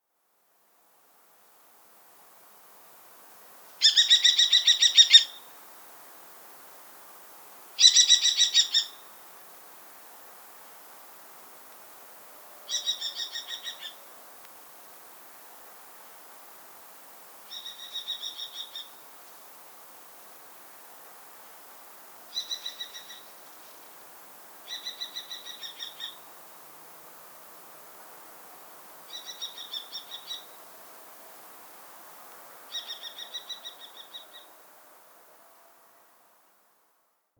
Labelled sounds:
Common Kestrel (Falco tinnunculus)
- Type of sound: call, flight call
- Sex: male
- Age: adult
- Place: Ida Gerhard, Netherlands
- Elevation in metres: 10
- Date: 2022-08-25 06:25